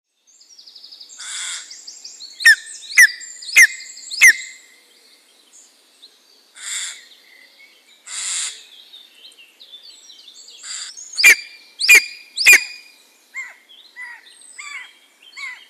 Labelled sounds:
Lesser Spotted Eagle (Clanga pomarina)
- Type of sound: call
- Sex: male
- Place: Madonas novads, Vidzeme, Latvia
- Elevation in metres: 100
- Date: 2016-05-24 07:01
- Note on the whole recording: Male is calling on the nest and a Jay tries to imitate his calls. Recorded from webcam Lesser spotted eagle (Mazais erglis) 2 Madonas novads, Vidzeme, Latvia